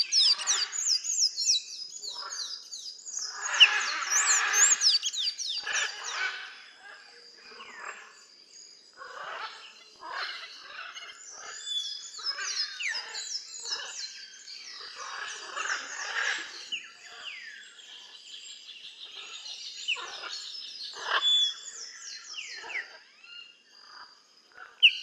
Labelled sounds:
Blue-and-yellow Macaw (Ara ararauna)
- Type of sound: call